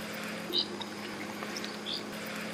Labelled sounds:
White-winged Swallow (Tachycineta albiventer)
- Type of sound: call, flight call
- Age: adult
- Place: Santa Rita do Novo Destino, Goiás, Chácara Jayrson, Brazil
- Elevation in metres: 500
- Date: 2022-06-11 17:56